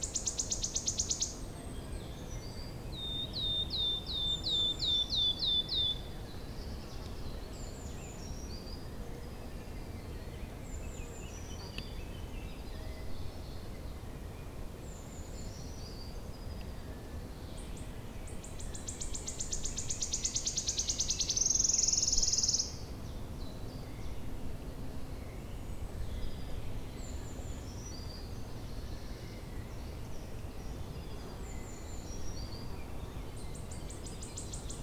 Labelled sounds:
Wood Warbler (Phylloscopus sibilatrix)
- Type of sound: song